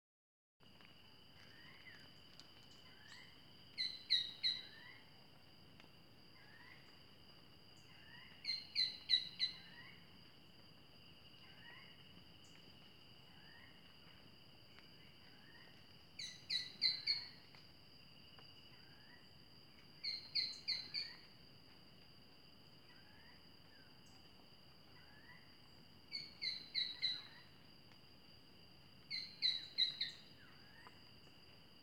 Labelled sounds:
Western Woodhaunter (Automolus virgatus)
- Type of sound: call
- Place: RNA Arrierito Antioqueño, Anorí, Antioquia, Colombia
- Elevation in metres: 1800
- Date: 2016-09-27 08:30